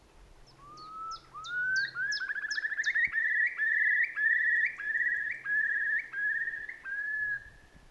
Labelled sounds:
Eurasian Curlew (Numenius arquata)
- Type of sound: song
- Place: Greenways, Otmoor RSPB, Oxfordshire, England, United Kingdom
- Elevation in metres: 60
- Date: 2021-03-06 13:42
- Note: Comments: Same chiffchaff and curlew as in XC627349 Recording modifications: No edits. Recorded using Olympus LS-P1. Habitat (inc. vegetation and level): Copse and meadows near a floodplain reserve. Bird flying onto a meadow (as heard in XC627349). Behaviour: Not recorded. Sex (with ID cues): N/A. Weather and other conditions: Sunny afternoon. Comments on other birds: None